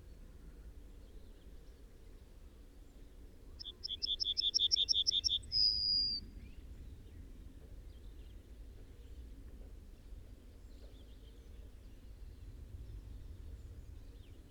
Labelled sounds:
Yellowhammer (Emberiza citrinella)
- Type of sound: song